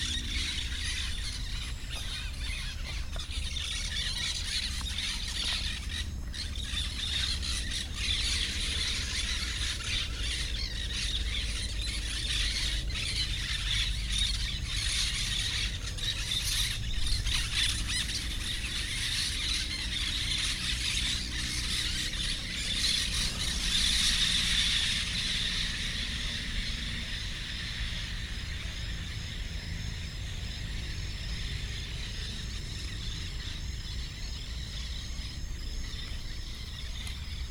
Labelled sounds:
Brown-throated Parakeet (Eupsittula pertinax)